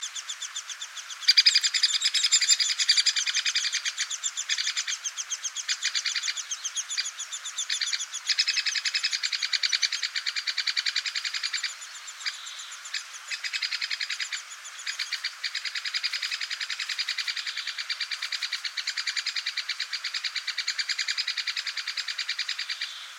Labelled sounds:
Lesser Spotted Woodpecker (Dryobates minor)
- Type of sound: begging call, call
- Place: Øvre Dividalen NP, Målselv, Troms, Norway
- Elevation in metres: 360
- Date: 2015-06-27 13:30
- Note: Zoom H6 Telinga PRO-X stereo